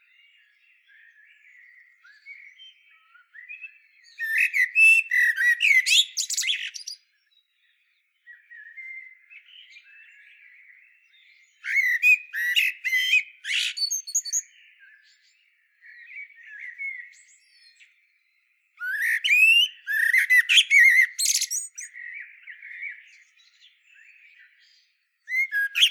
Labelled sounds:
Common Blackbird (Turdus merula)
- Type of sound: song